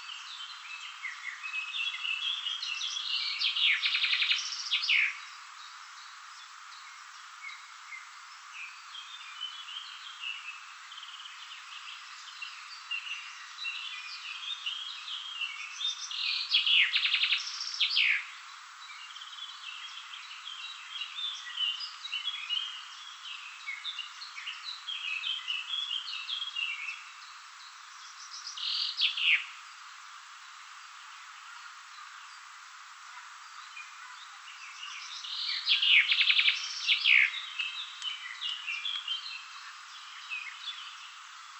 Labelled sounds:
Common Chaffinch (Fringilla coelebs)
- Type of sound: song